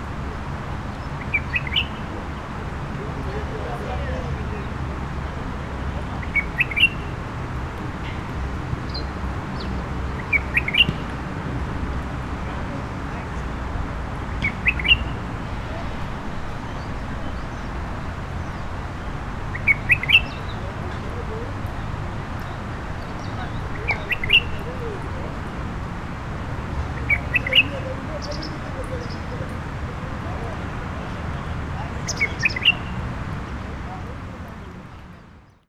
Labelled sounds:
White-eared Bulbul (Pycnonotus leucotis)
- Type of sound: birds